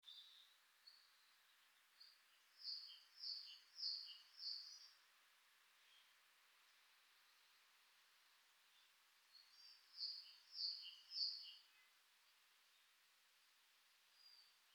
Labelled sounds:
Forest Wagtail (Dendronanthus indicus)
- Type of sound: song
- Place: Hangzhou Botanical Gardens, Hangzhou Shi, Zhejiang Sheng, China
- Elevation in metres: 10
- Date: 2020-06-04 14:38